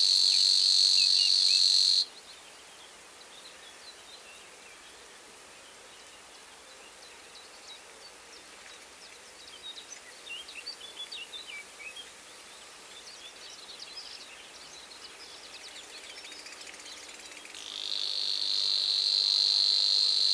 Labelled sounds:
Savi's Warbler (Locustella luscinioides)